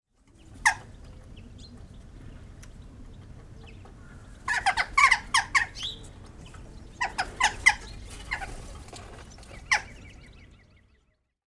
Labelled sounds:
Western Jackdaw (Coloeus monedula)
- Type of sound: call
- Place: Cordes-sur-Ciel, Tarn, Occitanie, France
- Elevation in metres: 280
- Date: 2023-01-30 09:05
- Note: r4r + stereo clippy em272